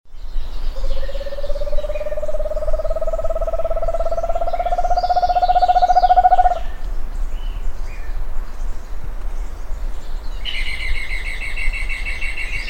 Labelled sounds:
Undulated Antpitta (Grallaria squamigera)
- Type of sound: song
- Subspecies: canicauda
- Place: Monte Potrero, Huanuco, Peru
- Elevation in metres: 2950
- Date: 2009-05-14 6:10